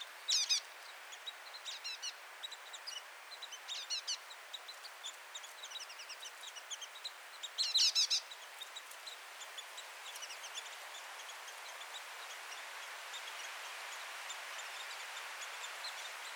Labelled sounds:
Brown-headed Nuthatch (Sitta pusilla)
- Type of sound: call